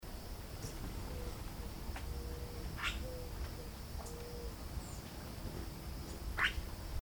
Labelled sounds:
Picazuro Pigeon (Patagioenas picazuro)
- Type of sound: Song
- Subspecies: picazuro
- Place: Parque Nacional Itatiaia (Hotel Simon), Rio de Janeiro, Brazil
- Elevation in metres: 1080
- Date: 2004-02-25